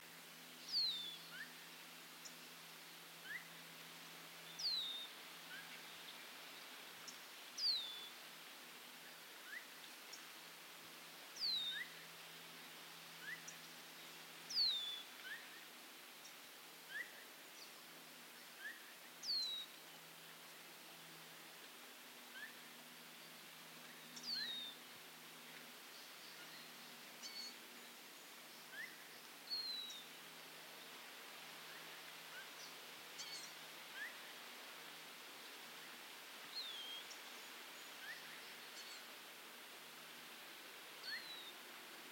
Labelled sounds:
Lesser Goldfinch (Spinus psaltria)
- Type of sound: call
- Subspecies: hesperophilus
- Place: Bill Williams River NWR, Arizona, United States
- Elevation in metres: 150
- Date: 2013-02-07 07:30
- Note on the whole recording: Male calling from a high, exposed perch